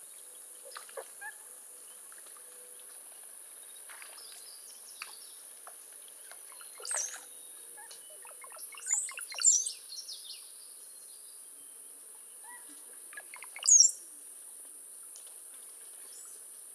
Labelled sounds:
Brown-headed Cowbird (Molothrus ater)
- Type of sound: song